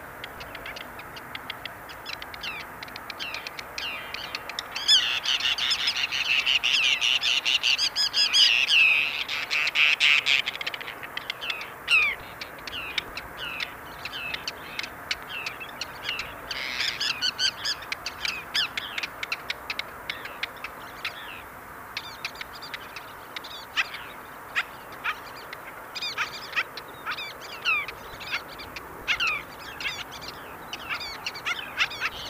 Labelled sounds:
Forster's Tern (Sterna forsteri)
- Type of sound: flight call